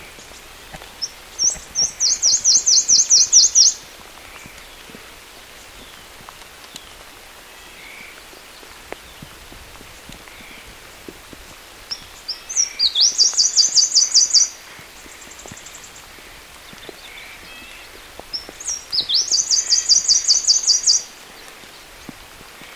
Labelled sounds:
Claudia's Leaf Warbler (Phylloscopus claudiae)
- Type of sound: song
- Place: Erlang, Sichuan, China
- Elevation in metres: 2400
- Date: 2015-06-08 11:30